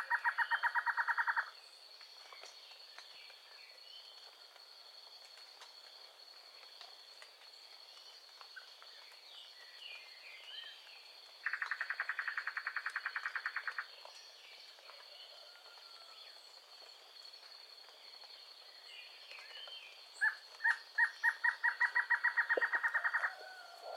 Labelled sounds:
Northern Slaty Antshrike (Thamnophilus punctatus)